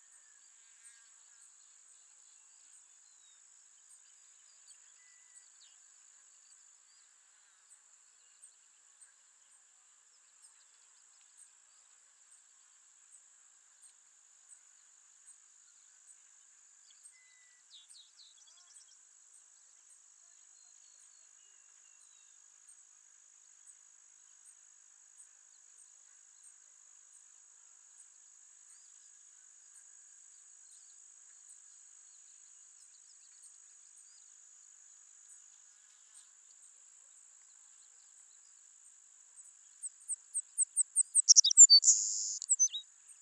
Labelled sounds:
Savannah Sparrow (Passerculus sandwichensis)
- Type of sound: song